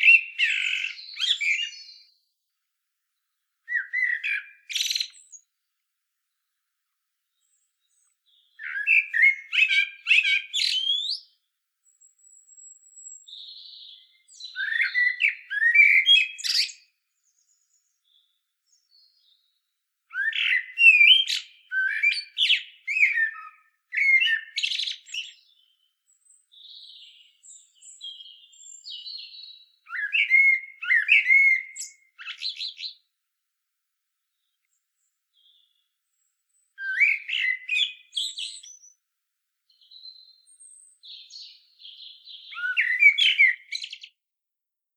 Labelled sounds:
Common Blackbird (Turdus merula)
- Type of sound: song